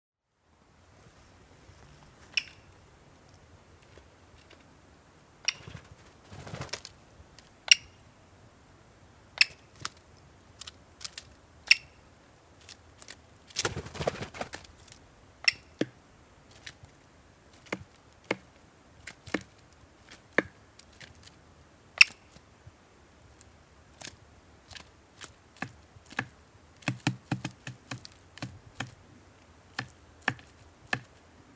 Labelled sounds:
Black-backed Woodpecker (Picoides arcticus)
- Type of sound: call, tapping
- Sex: male
- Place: Isabella Lake area, Superior National Forest, Lake County, Minnesota, United States
- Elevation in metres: 500
- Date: 2014-11-03 10:42
- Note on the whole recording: male, flew within a few meters of me at base of burnt tree Black-backed Woodpeckers were common in this burnt forest area